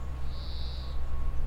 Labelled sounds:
European Greenfinch (Chloris chloris)
- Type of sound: song, subsong
- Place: Baix Camp (near Cambrils), Tarragona, Catalunya, Spain
- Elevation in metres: 0
- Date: 2020-06-13 11:30